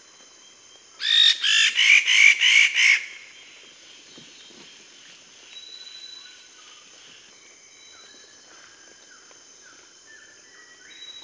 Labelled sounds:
Standardwing (Semioptera wallacii)
- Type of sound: song